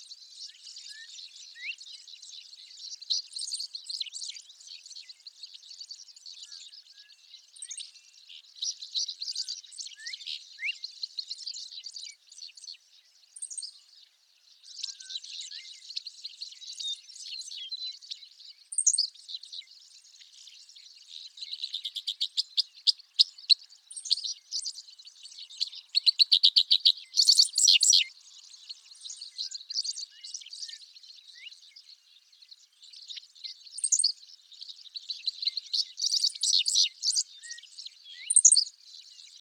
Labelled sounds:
Henslow's Sparrow (Centronyx henslowii)
- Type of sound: song